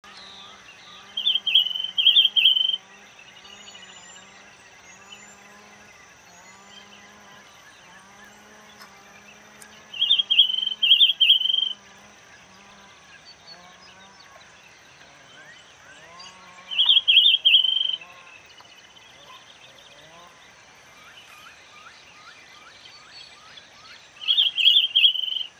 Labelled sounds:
Ashy-headed Greenlet (Hylophilus pectoralis)
- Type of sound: song
- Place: Setor Samambaia, mata seca, perto da UFG-Agronomia, Goiânia-Goiás, Brazil
- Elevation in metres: 750
- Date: 2018-01-05 07:35